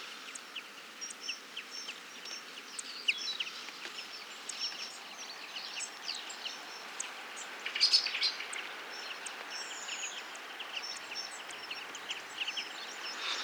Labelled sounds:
Cirl Bunting (Emberiza cirlus)
- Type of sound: flight call
- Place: Arrondissement de Quimper (near Cléden-Cap-Sizun), Finistere, Brittany, France
- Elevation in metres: 40
- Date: 2023-10-30 08:30